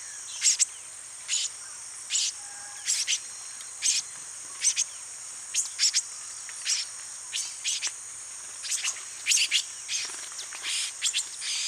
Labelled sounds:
Black-faced Tanager (Schistochlamys melanopis)
- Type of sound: call
- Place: Caño Vitina, Inirida, Guainía, Colombia
- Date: 2021-11-24 05:30
- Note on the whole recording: Calls of juveniles with adults